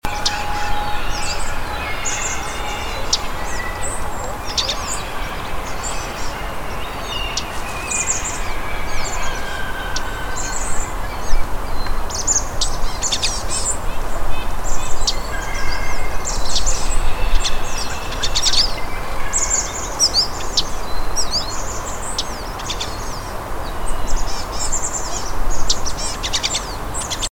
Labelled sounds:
Common Yellowthroat (Geothlypis trichas)
- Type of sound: call
- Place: Rocky Point Bird Observatory, Metchosin, Vancouver Island, BC, Canada
- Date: 2012-08-13 09:13